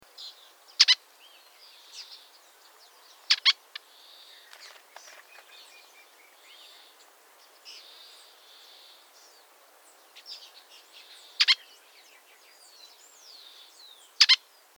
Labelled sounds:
Grey-and-white Tyrannulet (Pseudelaenia leucospodia)
- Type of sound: call
- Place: Rafan, Lambayeque, Peru
- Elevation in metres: 20
- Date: 2010-01-17 10:00